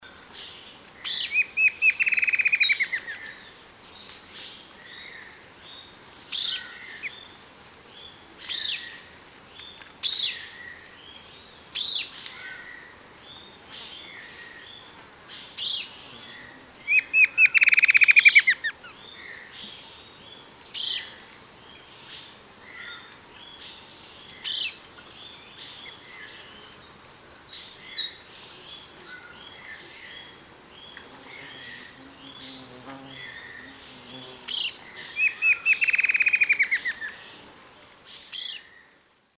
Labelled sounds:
Rufous-margined Antwren (Herpsilochmus rufimarginatus)
- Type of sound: song
- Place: Reserva Volta Velha, Itapoá, SC, Brazil
- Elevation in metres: 10
- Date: 2002-12-01 09:21